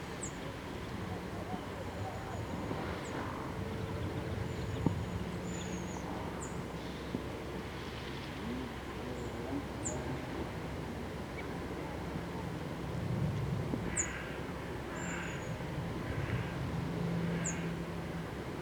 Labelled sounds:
Cirl Bunting (Emberiza cirlus)
- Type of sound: alarm call, call
- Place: Moisson, Yvelines, Île-de-France, France
- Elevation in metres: 30
- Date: 2018-11-24 09:00